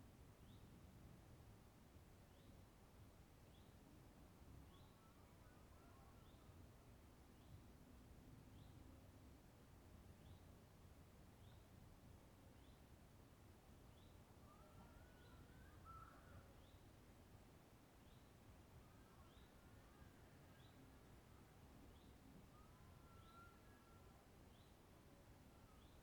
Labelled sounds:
Common Chiffchaff (Phylloscopus collybita)
- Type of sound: call